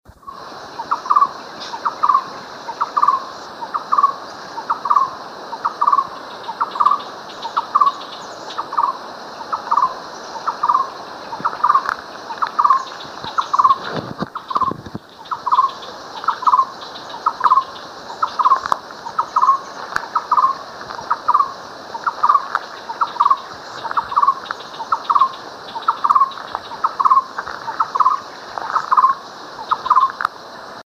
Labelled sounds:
Black-browed Barbet (Psilopogon oorti)
- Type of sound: song
- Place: Genting Highlands, Bentong, Selangor, Malaysia
- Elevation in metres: 1700
- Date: 2013-07-02